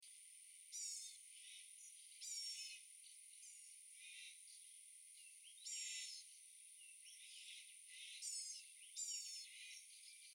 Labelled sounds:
Blue-grey Gnatcatcher (Polioptila caerulea)
- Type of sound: call
- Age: adult
- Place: Rancho Tierra Colorada, Mexico
- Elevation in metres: 800
- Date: 2021-09-21 09:00